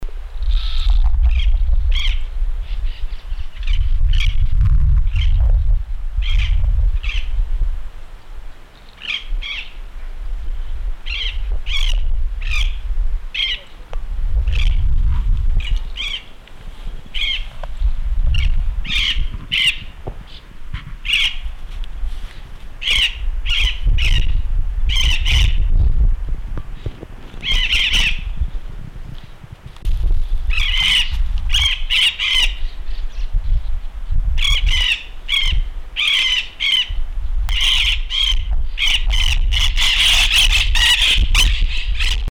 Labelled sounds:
Austral Parakeet (Enicognathus ferrugineus)
- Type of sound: call, song
- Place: El Chalten, Lago Argentino, Santa Cruz, Argentina
- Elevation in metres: 400
- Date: 2008-01-02 09:30